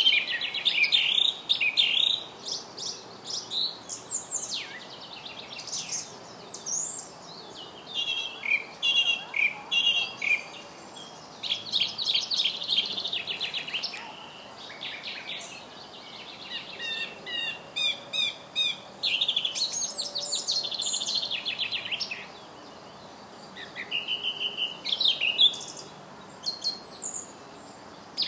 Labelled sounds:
Common Nightingale (Luscinia megarhynchos)
- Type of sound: song